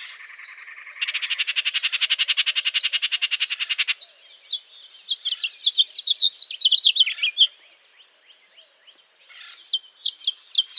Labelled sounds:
Bullock's Oriole (Icterus bullockii)